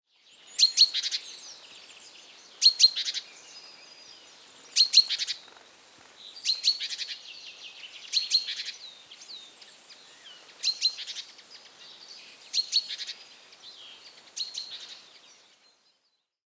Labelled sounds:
Great Tit (Parus major)
- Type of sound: call
- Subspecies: intermedius
- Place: Darkesh, Maneh Va Samalqan, North Khorasan Province, Iran
- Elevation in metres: 1800
- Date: 2022-04-30 12:20